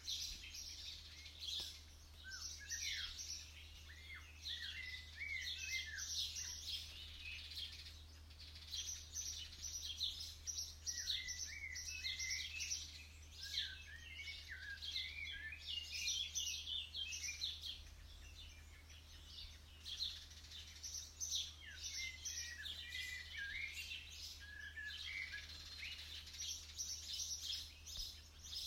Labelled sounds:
Common Blackbird (Turdus merula)
- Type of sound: song